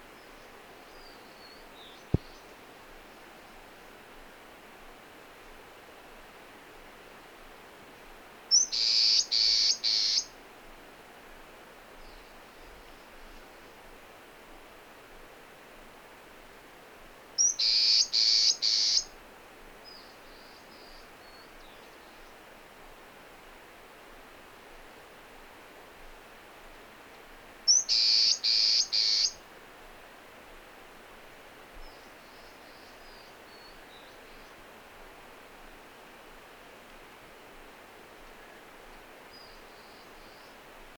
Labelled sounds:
Rufous-tailed Antbird (Drymophila genei)
- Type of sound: song